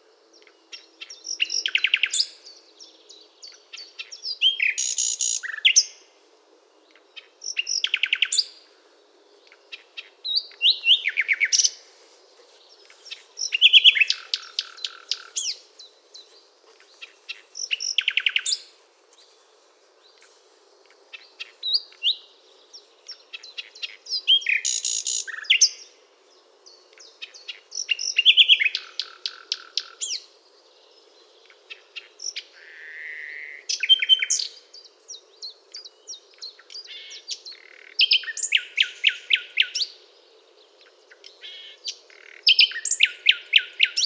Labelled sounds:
Common Nightingale (Luscinia megarhynchos)
- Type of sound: song